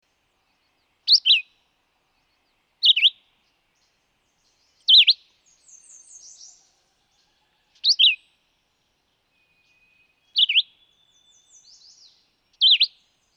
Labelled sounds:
Philadelphia Vireo (Vireo philadelphicus)
- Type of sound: song
- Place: Brassey Road, British Columbia, Canada
- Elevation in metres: 850
- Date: 2014-05-31 08:00
- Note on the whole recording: natural vocalization; song from the same bird as in XC189440